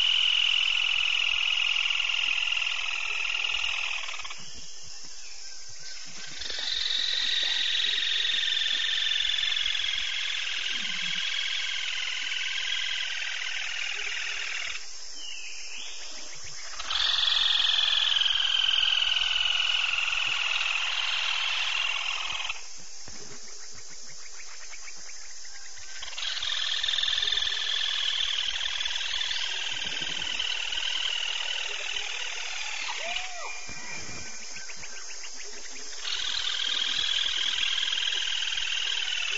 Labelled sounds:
Rufous-sided Crake (Laterallus melanophaius)
- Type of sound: song